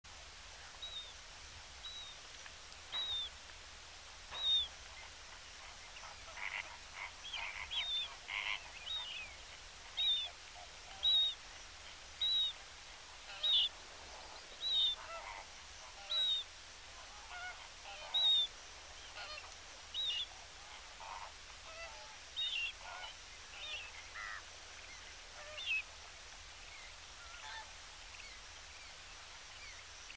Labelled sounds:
Slender-billed Gull (Chroicocephalus genei)
- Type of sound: begging call, call
- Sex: female, male
- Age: juvenile
- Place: salinas de bonanza, sanlúcar de barrameda, cádiz, andalucía, Spain
- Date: 2016-08-07